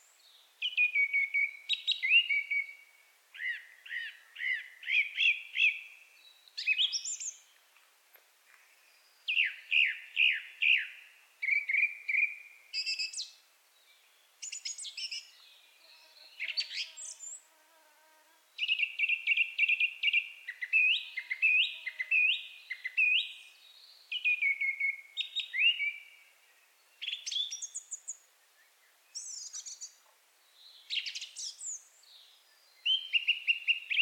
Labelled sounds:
Song Thrush (Turdus philomelos)
- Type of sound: song